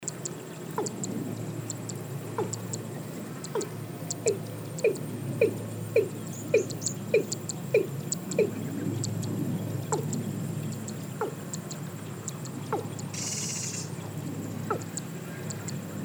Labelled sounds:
Watercock (Gallicrex cinerea)
- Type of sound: call
- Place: Phnom Krom Marsh, nr Siem Reap, Cambodia
- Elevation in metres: 10
- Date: 2013-03-13 09:20
- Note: The watercock is making the low-pitched "chuck" notes. In wet rice paddy. Probably same bird as on XC127923